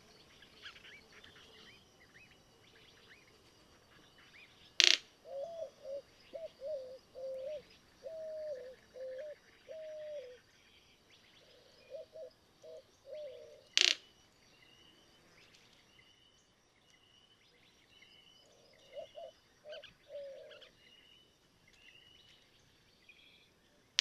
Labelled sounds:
Greater Roadrunner (Geococcyx californianus)
- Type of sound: bill rattle